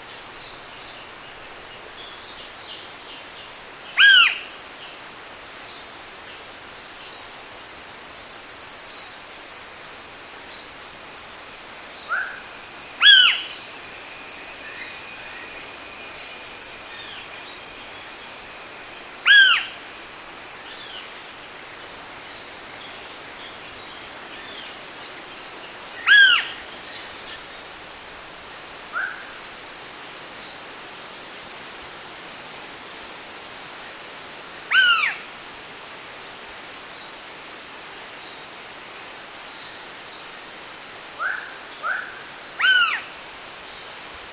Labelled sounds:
Blue-winged Pitta (Pitta moluccensis)